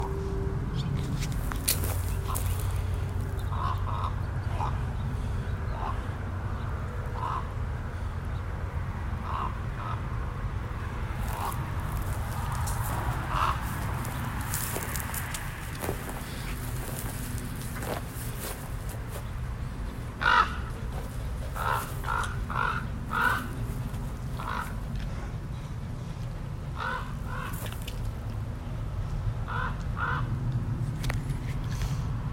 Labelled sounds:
Northern Raven (Corvus corax)
- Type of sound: call
- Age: adult
- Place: FM 126, Merkel, Taylor County, Texas, United States
- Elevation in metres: 550
- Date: 2019-09-18 12:30
- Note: Amplified. In trees on the edge of a small town